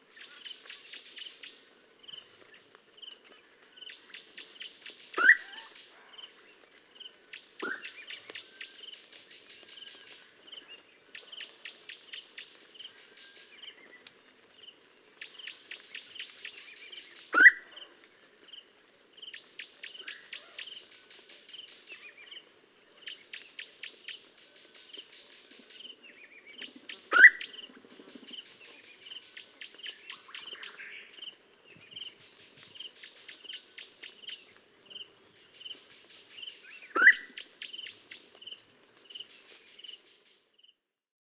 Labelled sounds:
African Pitta (Pitta angolensis)
- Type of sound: song